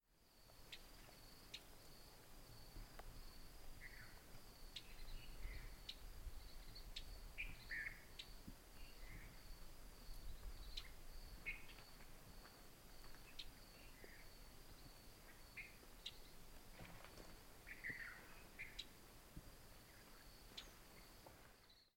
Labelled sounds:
Sulphur-bellied Warbler (Phylloscopus griseolus)
- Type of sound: call
- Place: Sirohi, Rajasthan, India
- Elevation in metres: 1200
- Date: 2020-02-10 17:30
- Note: Quiet calls from bird feeding in streambed